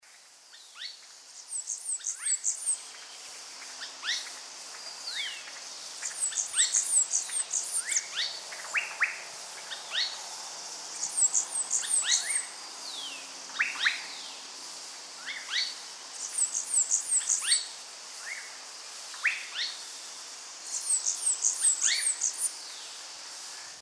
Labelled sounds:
Bananaquit (Coereba flaveola)
- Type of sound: song
- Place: Laguna de Pedro Palo, Tena, Cundinamarca, Colombia
- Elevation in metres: 2150
- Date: 2000-03-18 10:42